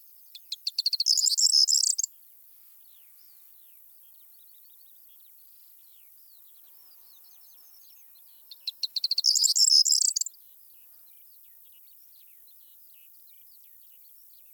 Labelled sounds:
Corn Bunting (Emberiza calandra)
- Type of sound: song